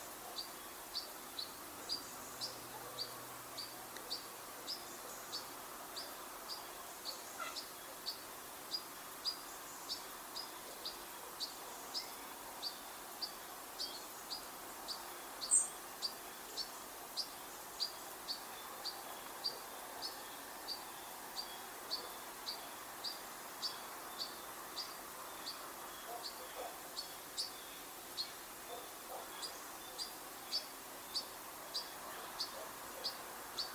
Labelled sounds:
European Pied Flycatcher (Ficedula hypoleuca)
- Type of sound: call